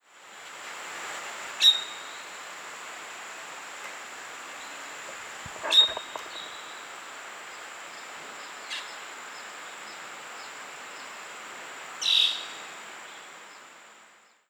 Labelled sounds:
Asian Glossy Starling (Aplonis panayensis)
- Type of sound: call
- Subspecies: strigata
- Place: Gunung Gading NP, Trailhead, Sarawak, Malaysia
- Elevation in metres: 70
- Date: 2018-06-25 13:50